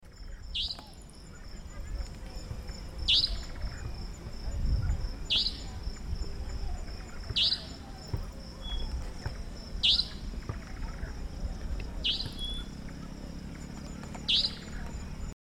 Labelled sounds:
Savanna Nightjar (Caprimulgus affinis)
- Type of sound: call
- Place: Manipal, India
- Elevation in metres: 117
- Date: 2011-01-13 19:00